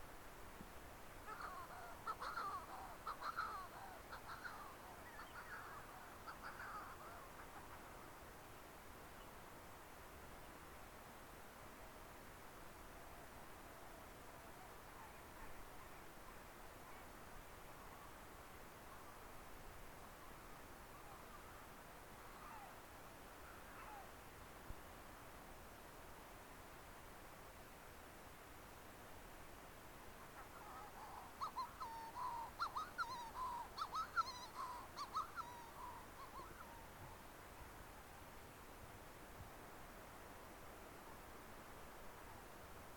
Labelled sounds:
Manx Shearwater (Puffinus puffinus)
- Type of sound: song